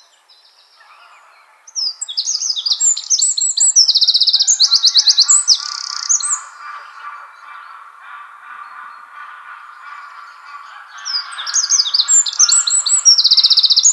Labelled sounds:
Eurasian Wren (Troglodytes troglodytes)
- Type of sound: song